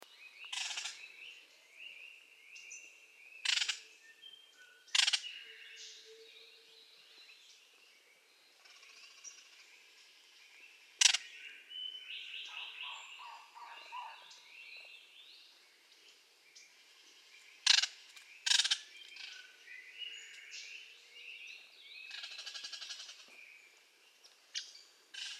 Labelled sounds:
Streak-backed Oriole (Icterus pustulatus)
- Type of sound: call
- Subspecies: microstictus
- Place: Pichilingue Road, Sinaloa, Mexico
- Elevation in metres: 200
- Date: 2019-04-18 06:38
- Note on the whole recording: short, hard rattles and one longer one